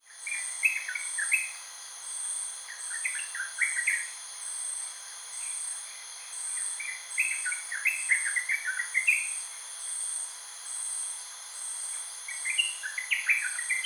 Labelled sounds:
Yellow-vented Bulbul (Pycnonotus goiavier)
- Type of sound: dawn song
- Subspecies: analis
- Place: Khuan Lang (near Tambon Khuan Lang), Amphoe Hat Yai, Chang Wat Songkhla, Thailand
- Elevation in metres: 20
- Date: 2023-05-20 05:00